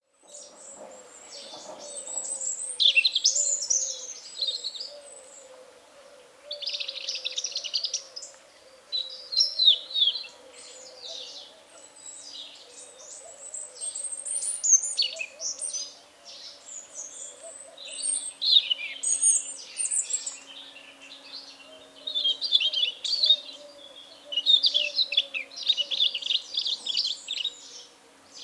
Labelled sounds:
European Robin (Erithacus rubecula)
- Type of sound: song
- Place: Ksar Ghilane Oasis, Douz, Kébili, Tunisia
- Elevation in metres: 220
- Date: 2016-02-17 08:45